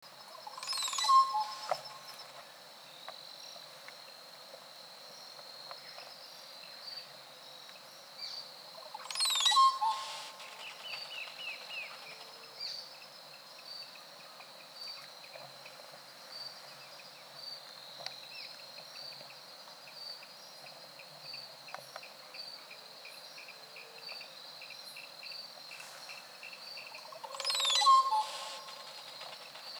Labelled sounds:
Crested Oropendola (Psarocolius decumanus)
- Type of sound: song
- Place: Carlos Chagas, Minas Gerais, Brazil
- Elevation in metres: 280
- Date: 2019-08-23 06:00
- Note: FCF 2757